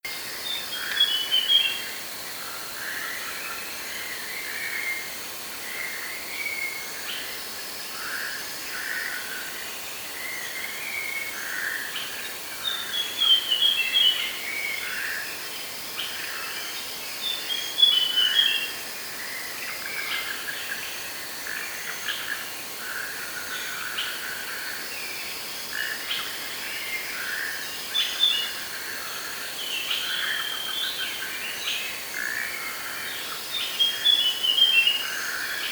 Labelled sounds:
Sharpe's Akalat (Sheppardia sharpei)
- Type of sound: song
- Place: Nyumbanitu, Udzungwa Mts, Iringa Region, Tanzania
- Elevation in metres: 1720
- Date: 1992-03-22 06:21